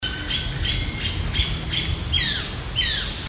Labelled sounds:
Ochre-bellied Flycatcher (Mionectes oleagineus)
- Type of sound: call
- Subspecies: oleagineus
- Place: Orellana: 'Maxus' road km 37 (27 km SSE Pompeya), Ecuador
- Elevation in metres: 250
- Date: 1994-10-28 07:10